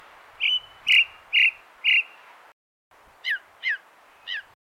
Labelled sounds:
Ring Ouzel (Turdus torquatus)
- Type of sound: song
- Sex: male
- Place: Śnieżnik (mountain peak), Kłodzko County, Lower Silesian Voivodeship, Poland
- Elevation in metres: 1400
- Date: 2022-05-11 11:00
- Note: windy day, two separate pharses of a long song (the rest - crackling noise)